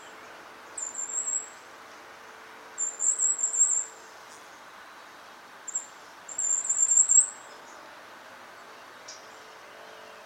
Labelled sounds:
Common Firecrest (Regulus ignicapilla)